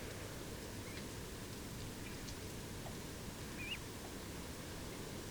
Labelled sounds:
Common Ringed Plover (Charadrius hiaticula)
- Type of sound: flight call
- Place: Preux-au-Bois, Nord, Hauts-de-France, France
- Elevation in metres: 150
- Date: 2018-09-24 00:36